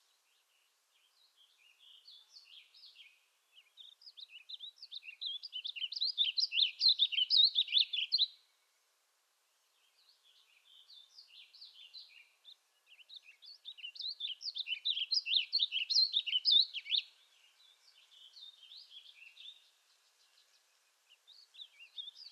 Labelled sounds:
Warbling Vireo (Vireo gilvus)
- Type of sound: song